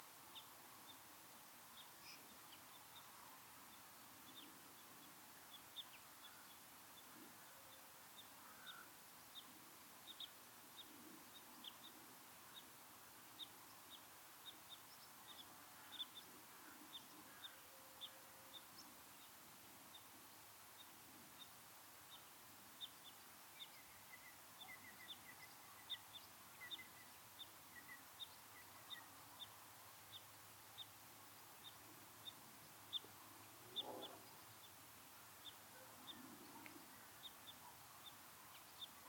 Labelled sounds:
Parrot Crossbill (Loxia pytyopsittacus)
- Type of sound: flight call
- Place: Arrondissement Antwerpen (near Kalmthout), Antwerp, Flanders, Belgium
- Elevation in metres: 20
- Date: 2022-10-23 10:00